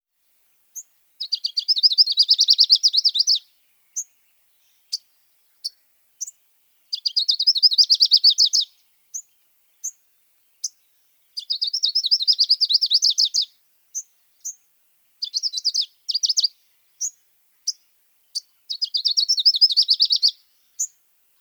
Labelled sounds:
Lucy's Warbler (Leiothlypis luciae)
- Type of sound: dawn song
- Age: adult
- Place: Madera Canyon area, AZ, United States
- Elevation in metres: 1500
- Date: 2022-05-04 05:00